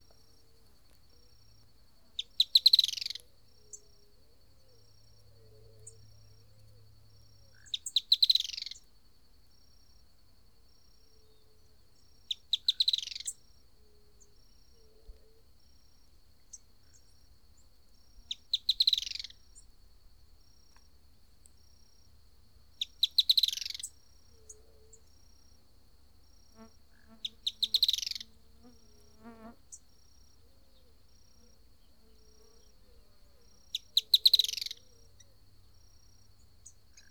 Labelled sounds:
Firewood-gatherer (Anumbius annumbi)
- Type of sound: song
- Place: Botucatu, São Paulo, Brazil
- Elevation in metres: 550
- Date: 2019-08-17 10:30